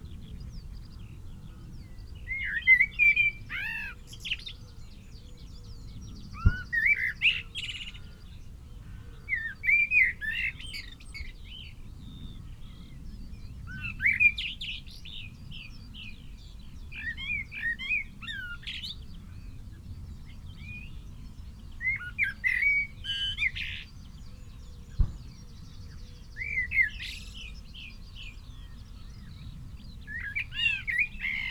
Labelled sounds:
Common Blackbird (Turdus merula)